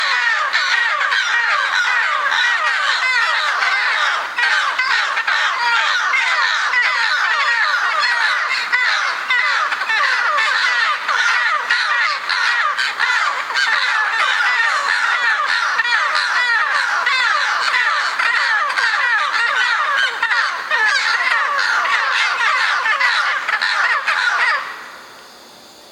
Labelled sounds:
Red-throated Caracara (Ibycter americanus)
- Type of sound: call
- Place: Brownsweg, Brokopondo, Suriname
- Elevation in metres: 480
- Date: 2019-02-25 00:00